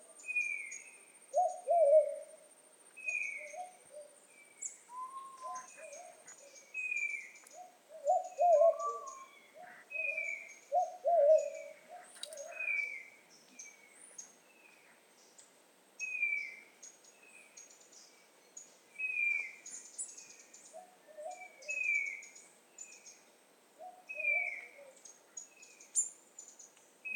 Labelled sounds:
Plumbeous Pigeon (Patagioenas plumbea)